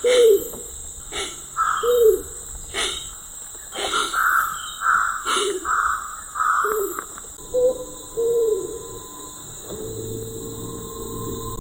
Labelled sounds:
Bornean Ground Cuckoo (Carpococcyx radiceus)